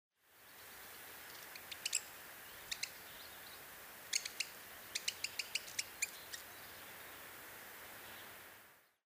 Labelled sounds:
Red-cockaded Woodpecker (Leuconotopicus borealis)
- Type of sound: flight call
- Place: Croatan NF, Millis Road area, Carteret County, North Carolina, United States
- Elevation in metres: 10
- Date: 2015-07-08 11:44
- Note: rapid calls in flight, part of recording: XC269437